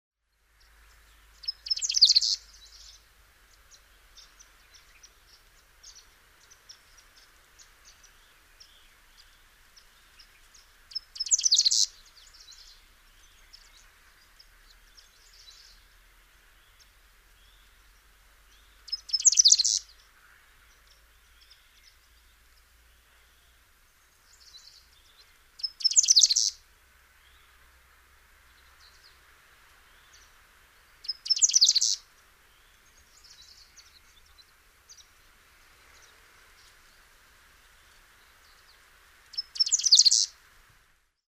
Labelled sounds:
Cinnamon-breasted Bunting (Emberiza tahapisi)
- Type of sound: song
- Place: Dhofar, Tawi Atayr, Oman
- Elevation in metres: 600
- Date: 2023-01-26 08:30